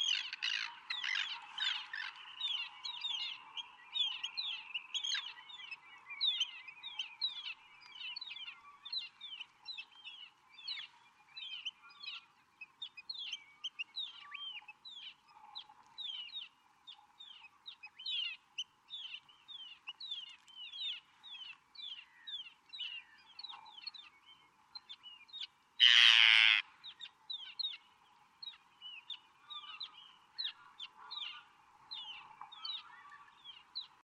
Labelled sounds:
Arctic Tern (Sterna paradisaea)
- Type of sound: call